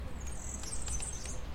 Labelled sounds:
European Serin (Serinus serinus)
- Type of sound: call, subsong
- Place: Baix Camp (near Cambrils), Tarragona, Catalunya, Spain
- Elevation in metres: 0
- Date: 2020-06-13 11:30